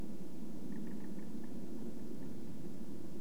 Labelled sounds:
Common Moorhen (Gallinula chloropus)
- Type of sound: nocturnal flight call
- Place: Beaumont-lès-Valence, Drôme, Auvergne-Rhône-Alpes, France
- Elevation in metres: 150
- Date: 2020-03-27 00:59